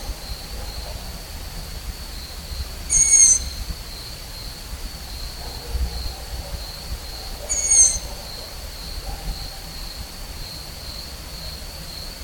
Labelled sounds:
Long-eared Owl (Asio otus)
- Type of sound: begging call